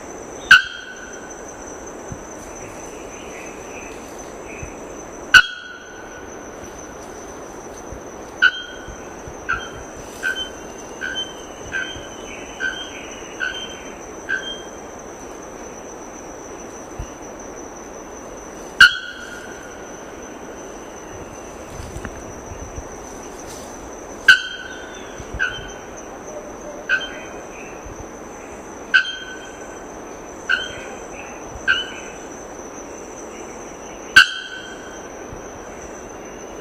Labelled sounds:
Bare-throated Bellbird (Procnias nudicollis)
- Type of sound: call